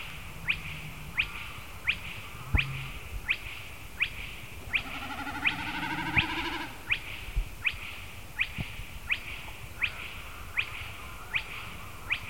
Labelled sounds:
Spotted Crake (Porzana porzana)
- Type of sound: song